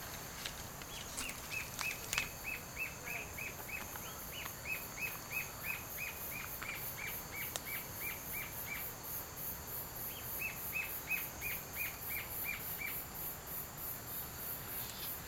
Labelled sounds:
White-flanked Antwren (Myrmotherula axillaris)